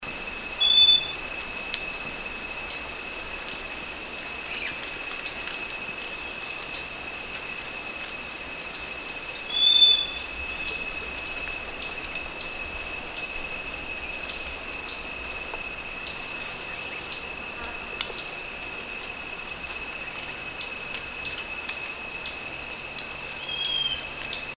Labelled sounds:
Tawny-crowned Greenlet (Tunchiornis ochraceiceps)
- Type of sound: song
- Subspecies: ochraceiceps
- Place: Tikal National Park, entrance road, Peten, Guatemala
- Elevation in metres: 240
- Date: 2013-03-11 10:30
- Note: Birds at the edge of the road in primary forest